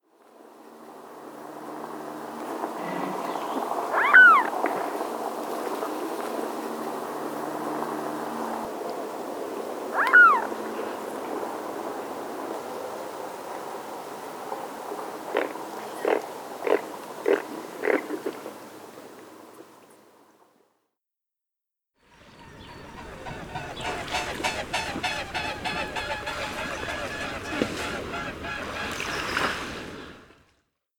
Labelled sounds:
Mute Swan (Cygnus olor)
- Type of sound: call
- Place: Brussa di Caorle, Venezia, Veneto, Italy
- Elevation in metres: 0
- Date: 2017-01-07 12:00